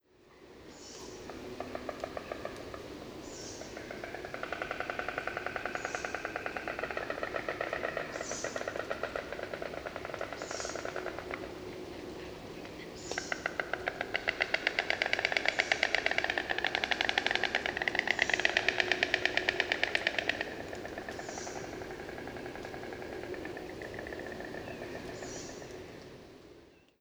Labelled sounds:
White Stork (Ciconia ciconia)
- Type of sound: song
- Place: Arrondissement de Bernay (near Foulbec), Eure, Normandie, France
- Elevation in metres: 0
- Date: 2022-05-16 22:25